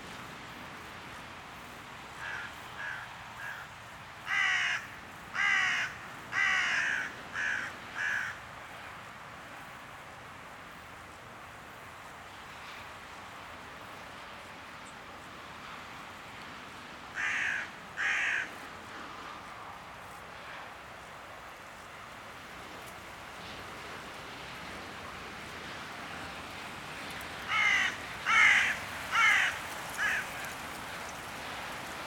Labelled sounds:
Carrion Crow (Corvus corone)
- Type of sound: call